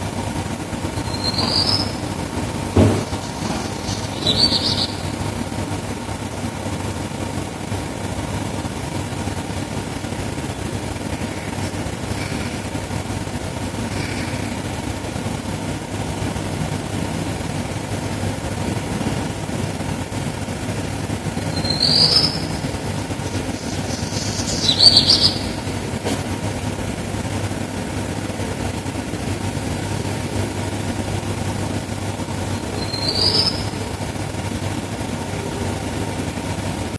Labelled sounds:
Black Redstart (Phoenicurus ochruros)
- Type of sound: song